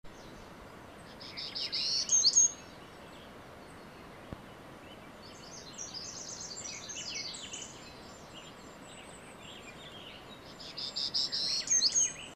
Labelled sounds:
Townsend's Warbler (Setophaga townsendi)
- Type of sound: song
- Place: Bertha Creek, Waterton Lakes NP, Alberta, Canada
- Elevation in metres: 1600
- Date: 2015-06-27 11:00